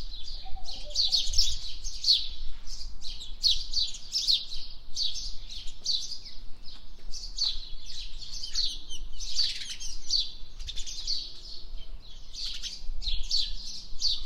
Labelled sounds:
House Sparrow (Passer domesticus)